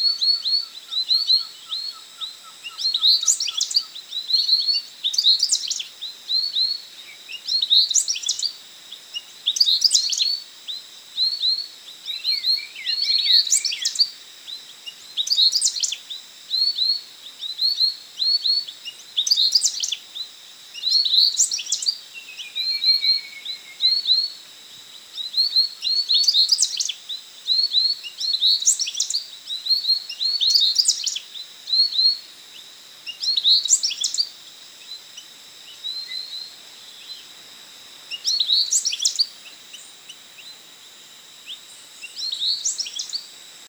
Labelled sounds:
Plumbeous Euphonia (Euphonia plumbea)